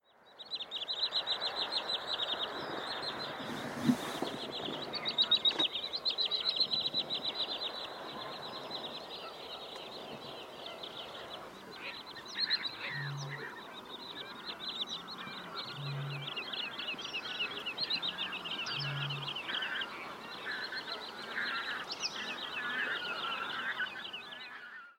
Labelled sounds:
Eurasian Bittern (Botaurus stellaris)
- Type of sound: song
- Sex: male
- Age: adult
- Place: Hjälstaviken, Sweden
- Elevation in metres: 0
- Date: 2021-05-02 10:00
- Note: Booming male giving short series of three calls from reedbed